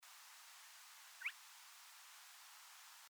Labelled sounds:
Spotted Crake (Porzana porzana)
- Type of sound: call, flight call
- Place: Mookerhei, Mook en Middelaar, Limburg, Netherlands
- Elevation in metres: 40
- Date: 2019-04-19 00:34